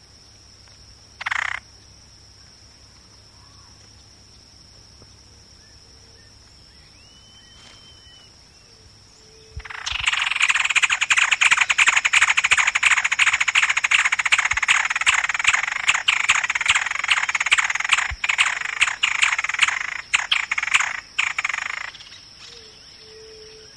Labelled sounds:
Plain Softtail (Thripophaga fusciceps)
- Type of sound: Calls. Duet song
- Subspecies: fusciceps
- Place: Near Trinidad, along the road to Santa Cruz, Beni, Bolivia
- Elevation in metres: 125
- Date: 1999-07-01 19:55